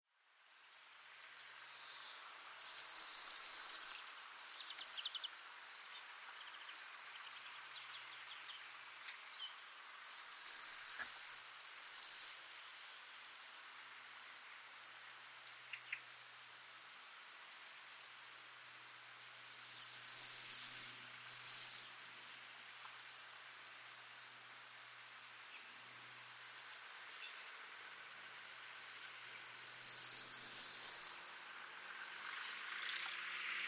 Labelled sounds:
Yellowhammer (Emberiza citrinella)
- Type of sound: song
- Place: Naturpark Stromberg-Heuchelberg, Baden-Württemberg, Germany
- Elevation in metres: 360
- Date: 2014-06-24
- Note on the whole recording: Dialect XlB. Close to XC183622, but different bird, singing at same time. Early evening. Few bushes between deciduous forest and vineyards